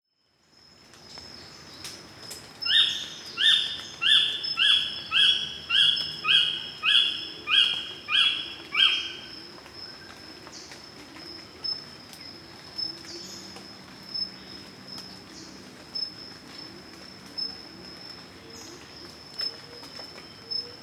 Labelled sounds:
Yellow-spotted Honeyeater (Meliphaga notata)
- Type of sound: song
- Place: Mona Mona, Mareeba Shire, Queensland, Australia
- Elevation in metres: 460
- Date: 2023-02-10 07:30